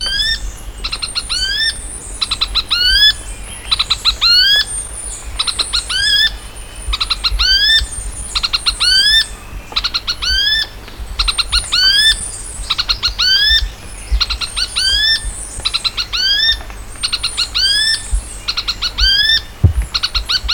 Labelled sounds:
Rufous Spinetail (Synallaxis unirufa)
- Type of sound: call
- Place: Yanayacu Biological Station, Cosanga Valley, Ecuador
- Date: 2003-03-17 06:45
- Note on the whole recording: Perch height 2 m. Distance to mike: 5 m. Response to playback. Bird approached on playback. series of calls by single individual. Habitat: Montane forest (>1000 m asl), Bamboo/Chusquea. Ref: BOL02B326